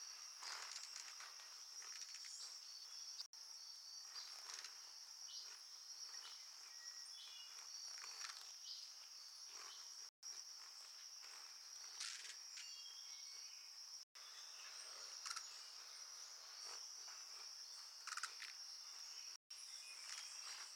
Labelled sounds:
Crowned Woodnymph (Thalurania colombica)
- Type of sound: call
- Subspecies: verticeps
- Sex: male
- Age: adult
- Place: San Miguel de los Bancos (near Los Bancos), Los Bancos Canton, Pichincha, Ecuador
- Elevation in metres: 1200
- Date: 2023-09-18 17:30
- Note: at milpe feeders